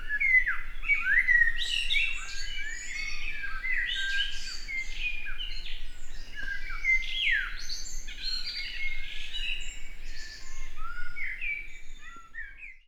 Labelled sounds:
Common Blackbird (Turdus merula)
- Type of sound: song